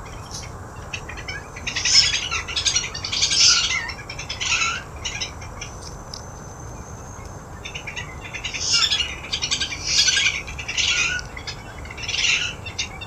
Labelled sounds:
Black Crake (Zapornia flavirostra)